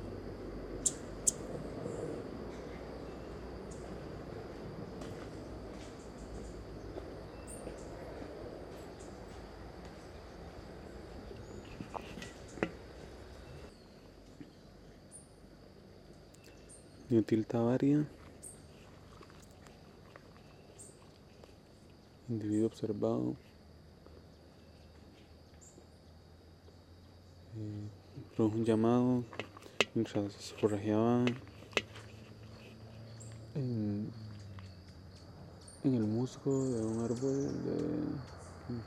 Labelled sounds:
Black-and-white Warbler (Mniotilta varia)
- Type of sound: call